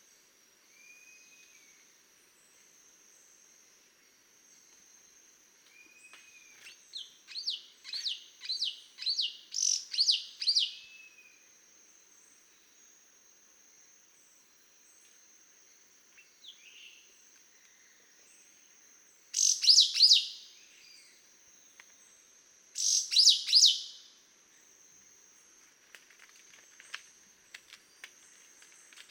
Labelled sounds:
Yellow-green Grosbeak (Caryothraustes canadensis)